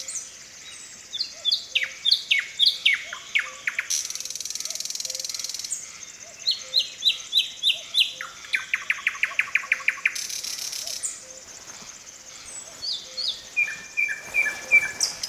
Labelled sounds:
Thrush Nightingale (Luscinia luscinia)
- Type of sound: song